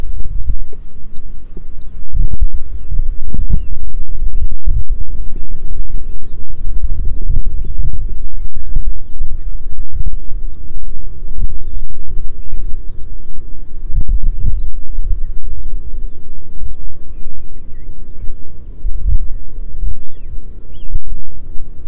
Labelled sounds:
Little Stint (Calidris minuta)
- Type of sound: flight call
- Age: juvenile
- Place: Tacumshin Lake (East End), County Wexford, Ireland
- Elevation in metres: 0
- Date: 2022-09-25 09:00
- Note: Observed